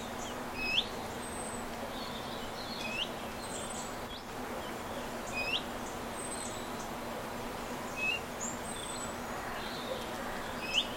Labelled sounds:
Willow Warbler (Phylloscopus trochilus)
- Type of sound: call